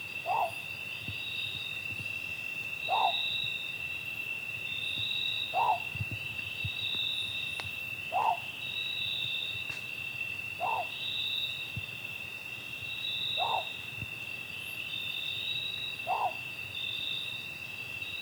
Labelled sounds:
Long-whiskered Owlet (Xenoglaux loweryi)
- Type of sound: song